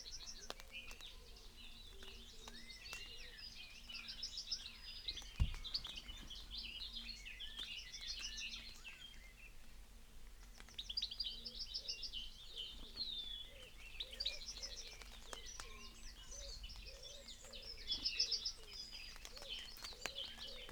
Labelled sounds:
Eurasian Blackcap (Sylvia atricapilla)